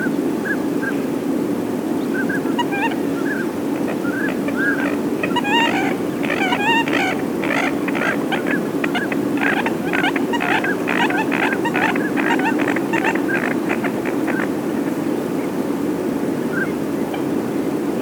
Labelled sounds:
American Coot (Fulica americana)
- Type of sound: call
- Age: adult
- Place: La Lagunita (near Ensenada), Ensenada, Baja California, Mexico
- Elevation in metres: 0
- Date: 2019-12-28 07:35